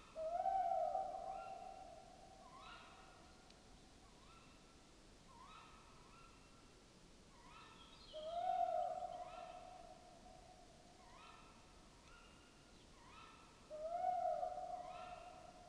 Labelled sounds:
Tawny Owl (Strix aluco)
- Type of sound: song